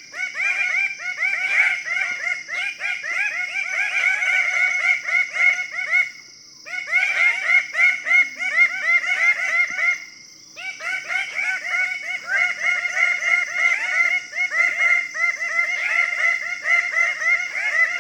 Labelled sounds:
Red Bird-of-paradise (Paradisaea rubra)
- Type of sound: song